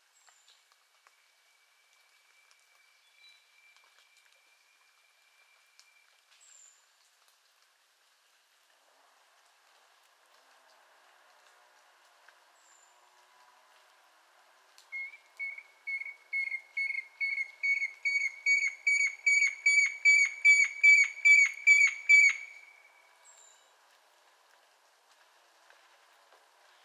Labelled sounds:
Eared Quetzal (Euptilotis neoxenus)
- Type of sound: song